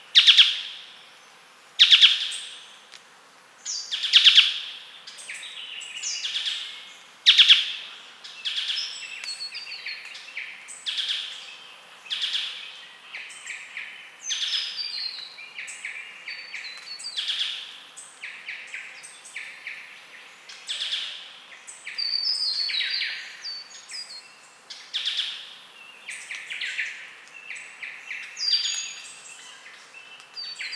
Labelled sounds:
White-cheeked Honeyeater (Phylidonyris niger)